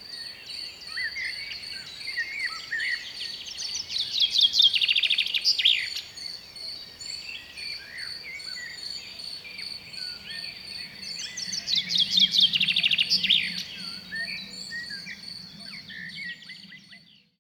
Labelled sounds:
Common Chaffinch (Fringilla coelebs)
- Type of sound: song